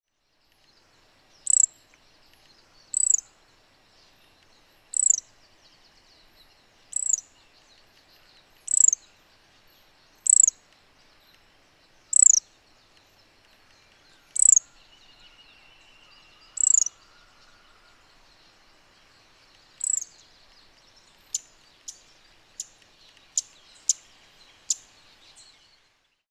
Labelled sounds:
Pale-billed Flowerpecker (Dicaeum erythrorhynchos)
- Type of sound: call, song
- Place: GKVK Campus, Bangalore, Karnataka, India
- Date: 2019-04-02 6:15